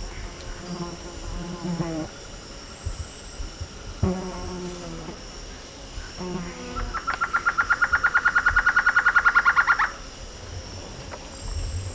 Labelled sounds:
Amazonian Antshrike (Thamnophilus amazonicus)
- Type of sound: song